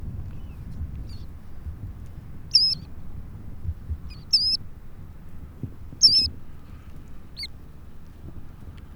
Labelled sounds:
Killdeer (Charadrius vociferus)
- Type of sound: call, hatchling or nestling
- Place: Ecoparque Sabana, Colombia
- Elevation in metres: 2600
- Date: 2020-04-30 09:00